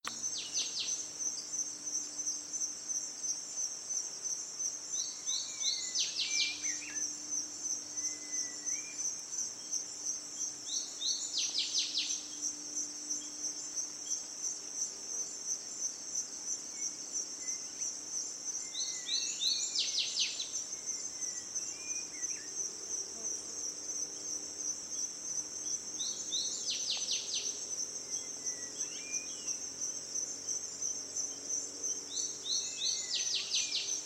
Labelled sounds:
Striped Pipit (Anthus lineiventris)
- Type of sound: song
- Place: Dzalanyama Forest Reserve, Malawi
- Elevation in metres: 1200
- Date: 2019-11-11 17:30
- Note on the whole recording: A bird calling from hilly miombo with a grassy, rocky understory. The typical song - a plain, repeated note, followed by a bolder, repeated note - is given several times e.g. at 0:10